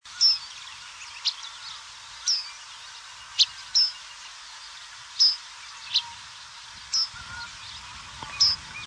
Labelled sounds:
White-browed Blackbird (Leistes superciliaris)
- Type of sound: call
- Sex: female, male
- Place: General Lavalle, Buenos Aires, Argentina
- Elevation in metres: 0
- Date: 2002-12-25 09:00
- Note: Male and female calls, both perched, followed by copulation